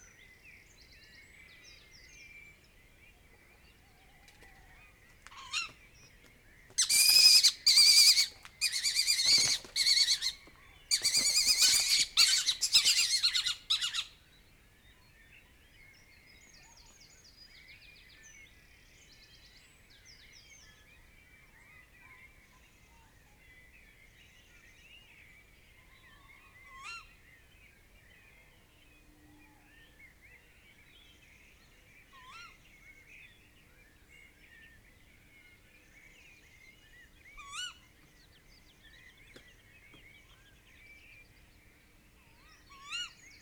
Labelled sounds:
Little Owl (Athene noctua)